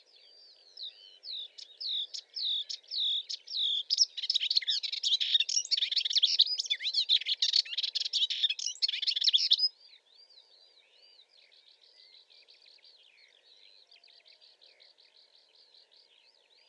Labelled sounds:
Melodious Warbler (Hippolais polyglotta)
- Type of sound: song